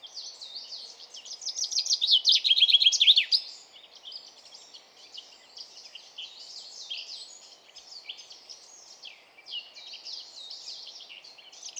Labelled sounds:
Common Chaffinch (Fringilla coelebs)
- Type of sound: song